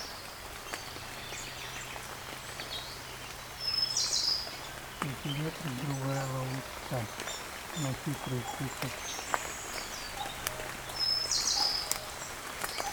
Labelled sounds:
Tristram's Bunting (Emberiza tristrami)
- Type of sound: song